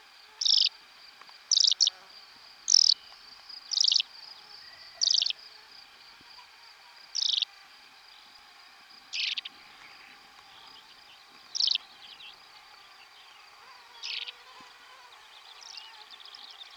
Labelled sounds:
Mediterranean Short-toed Lark (Alaudala rufescens)
- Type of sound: flight call
- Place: Campo de Belchite (near Codo), Zaragoza, Aragon, Spain
- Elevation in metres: 260
- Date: 2022-05-17 20:00